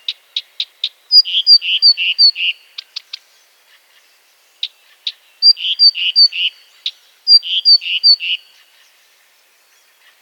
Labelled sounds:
Blyth's Reed Warbler (Acrocephalus dumetorum)
- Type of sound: song